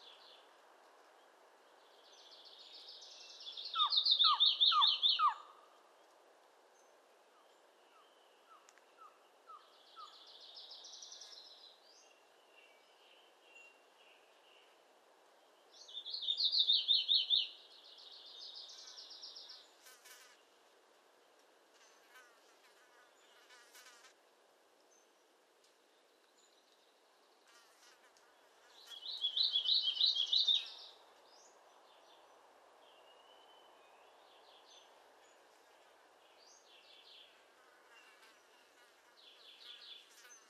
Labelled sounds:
Painted Whitestart (Myioborus pictus)
- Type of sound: song